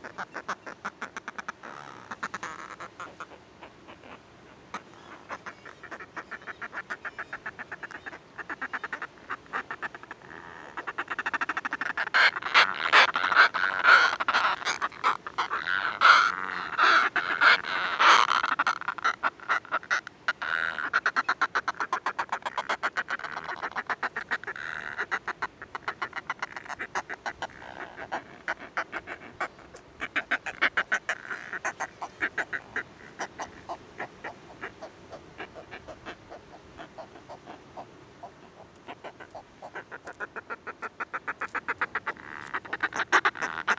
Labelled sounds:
Northern Fulmar (Fulmarus glacialis)
- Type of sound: call